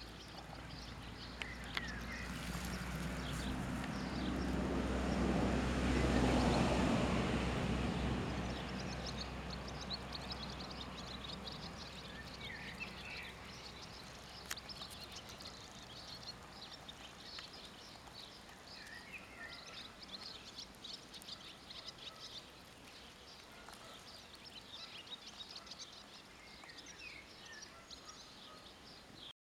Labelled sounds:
Barn Swallow (Hirundo rustica)
- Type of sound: song